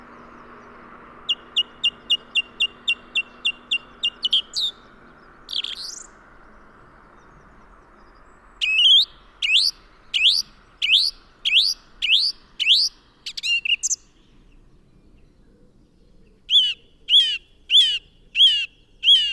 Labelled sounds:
Song Thrush (Turdus philomelos)
- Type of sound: song
- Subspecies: clarkei
- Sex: male
- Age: adult
- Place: Ryedale District (near Helperthorpe), North Yorkshire, England, United Kingdom
- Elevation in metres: 80
- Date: 2023-03-29 06:40